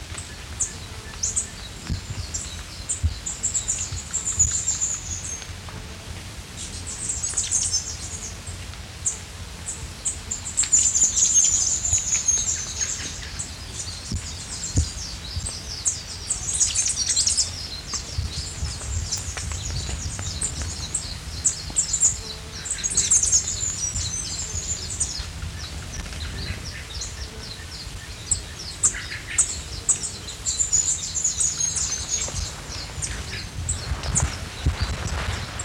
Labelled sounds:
Masked Flowerpiercer (Diglossa cyanea)
- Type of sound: song